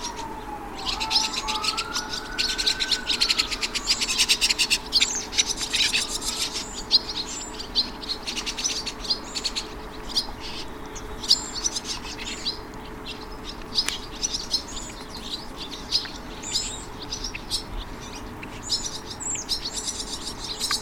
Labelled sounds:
Barn Swallow (Hirundo rustica)
- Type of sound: adults and juveniles Recorded on a Marantz PMD661 recorder using a Sennheiser ME66 microphone. playback-used:no